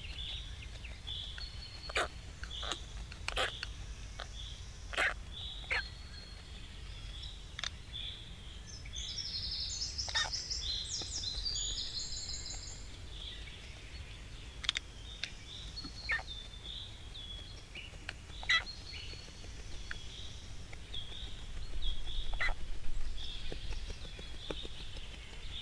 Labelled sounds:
Black Stork (Ciconia nigra)